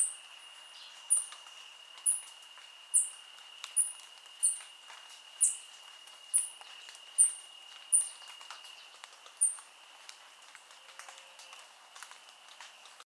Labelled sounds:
Common Bush Tanager (Chlorospingus flavopectus)
- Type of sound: song